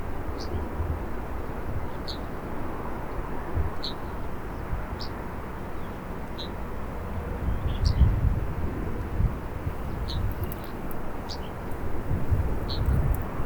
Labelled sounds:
Eastern Meadowlark (Sturnella magna)
- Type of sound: call
- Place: Ecoparque Sabana, Colombia
- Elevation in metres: 2600
- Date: 2019-01-26 17:30